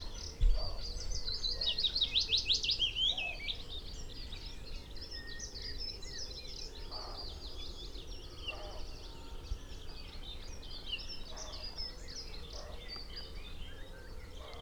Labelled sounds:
Willow Warbler (Phylloscopus trochilus)
- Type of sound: song
- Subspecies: trochilus
- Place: Ryedale District (near West Lutton), North Yorkshire, England, United Kingdom
- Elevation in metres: 90
- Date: 2022-05-14 06:23